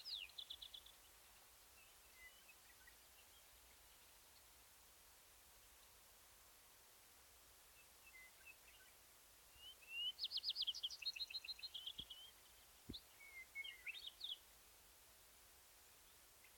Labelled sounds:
Western Meadowlark (Sturnella neglecta)